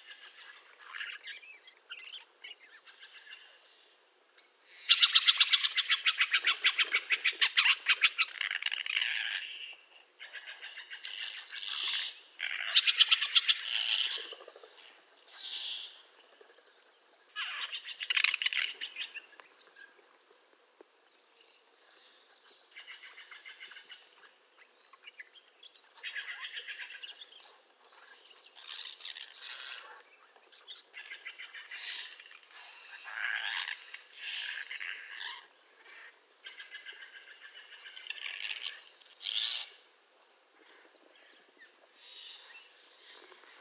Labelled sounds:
Steller's Jay (Cyanocitta stelleri)
- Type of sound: call